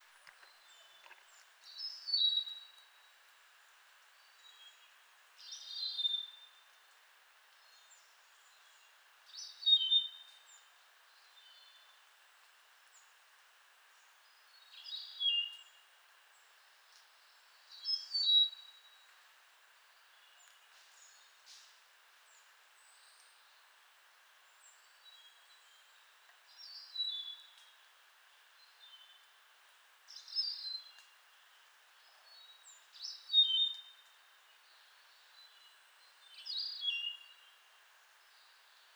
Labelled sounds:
Russet Nightingale-Thrush (Catharus occidentalis)
- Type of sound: song
- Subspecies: lambi
- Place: Mex DF entrance Desierto de los Leones, Mexico
- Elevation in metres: 2900
- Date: 2023-07-05 08:59